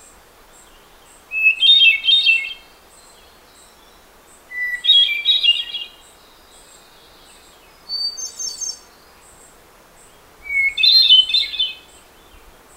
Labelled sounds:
Hermit Thrush (Catharus guttatus)
- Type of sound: song